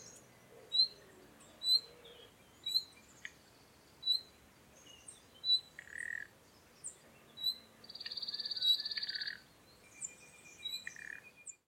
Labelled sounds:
Common Nightingale (Luscinia megarhynchos)